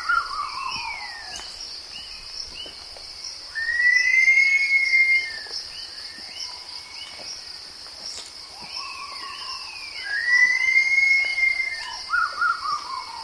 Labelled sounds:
Green-backed Kingfisher (Actenoides monachus)
- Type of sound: song